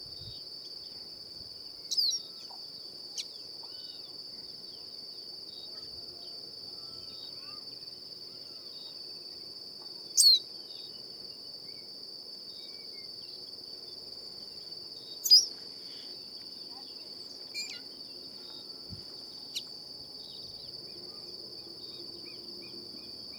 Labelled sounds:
Pearly-bellied Seedeater (Sporophila pileata)
- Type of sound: call
- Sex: male
- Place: Tibagi, Paraná, Brazil
- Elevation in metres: 1100
- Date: 2018-12-21 07:30